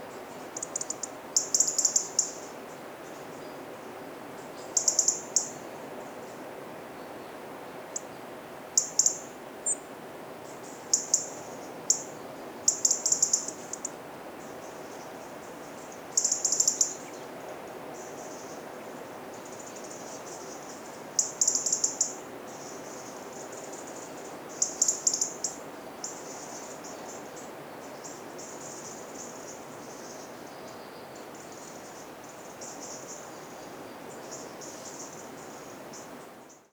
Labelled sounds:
European Robin (Erithacus rubecula)
- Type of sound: call